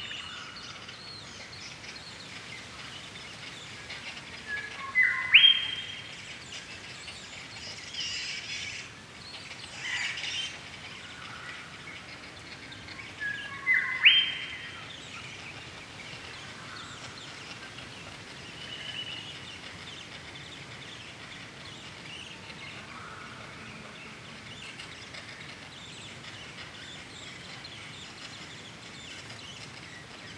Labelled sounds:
White-browed Babbler (Pomatostomus superciliosus)
- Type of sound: call